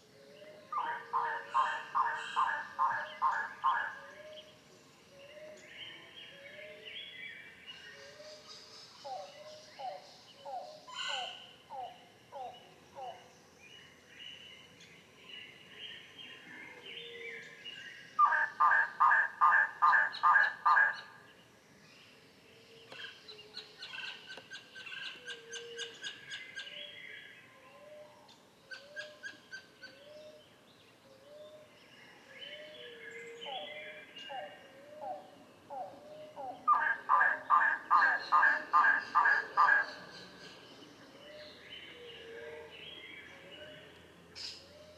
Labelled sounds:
Yellow-billed Cuckoo (Coccyzus americanus)
- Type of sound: song